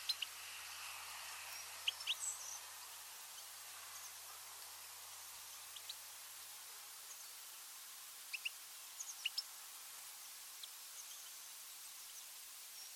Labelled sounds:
European Goldfinch (Carduelis carduelis)